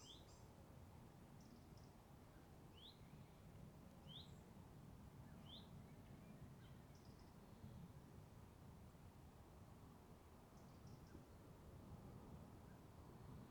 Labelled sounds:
Common Chiffchaff (Phylloscopus collybita)